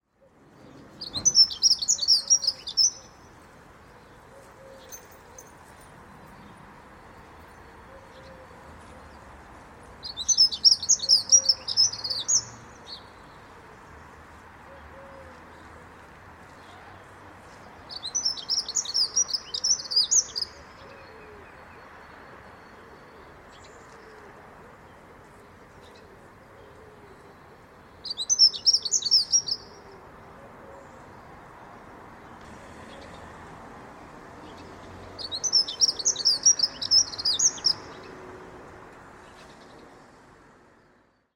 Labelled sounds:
Dunnock (Prunella modularis)
- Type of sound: song
- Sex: male
- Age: adult
- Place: Brederolaan, Eindhoven, Noord-Brabant, Netherlands
- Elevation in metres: 20
- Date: 2023-02-04 9:57